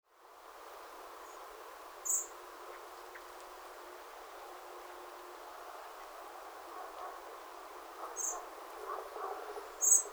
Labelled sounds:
Common Blackbird (Turdus merula)
- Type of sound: call
- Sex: male
- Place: Mława (near Mlawa), Mława County, Masovian Voivodeship, Poland
- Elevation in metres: 140
- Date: 2016-11-13 08:30